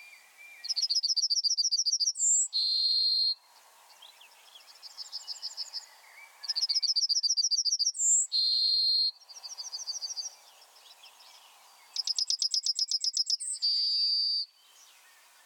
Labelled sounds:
Yellowhammer (Emberiza citrinella)
- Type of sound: song